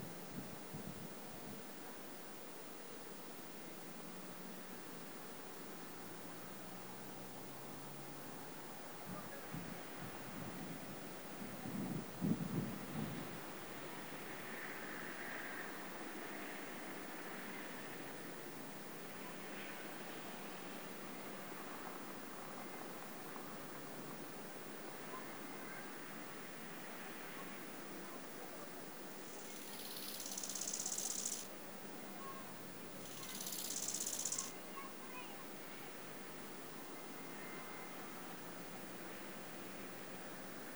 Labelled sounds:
Chorthippus biguttulus
- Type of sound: calling song